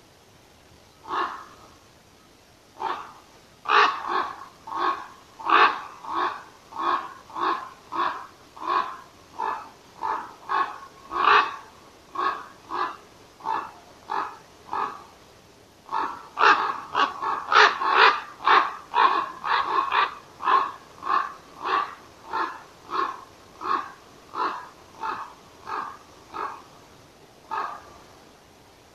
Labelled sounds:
Northern Raven (Corvus corax)
- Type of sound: call